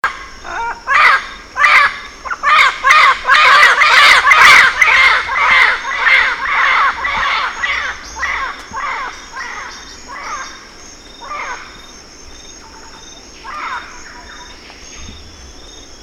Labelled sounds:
Yellow-crowned Amazon (Amazona ochrocephala)
- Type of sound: call, flight call
- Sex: female, male
- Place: Itaituba, Para, Brazil
- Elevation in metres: 70
- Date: 2013-10-02 10:00